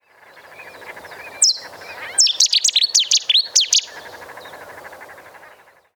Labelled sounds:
Cetti's Warbler (Cettia cetti)
- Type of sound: song
- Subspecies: cetti
- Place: Kruibeke, Oost-Vlaanderen, Vlaanderen, Belgium
- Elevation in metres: 0
- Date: 2020-03-19 08:30